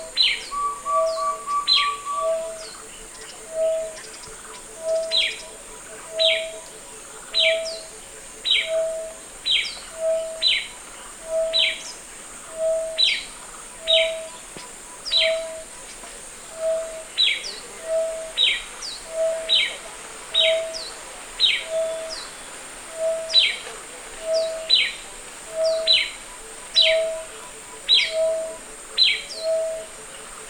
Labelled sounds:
Lowland Sooty Boubou (Laniarius leucorhynchus)
- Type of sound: song